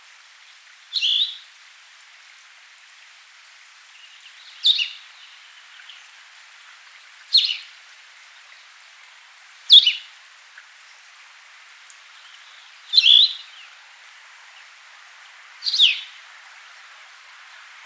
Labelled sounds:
Cassin's Vireo (Vireo cassinii)
- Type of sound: song
- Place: Dawson Canyon, Kittitas County, Washington, United States
- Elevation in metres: 1000
- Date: 2022-06-13 09:00
- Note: Bird singing unseen in mixed thick brush by small stream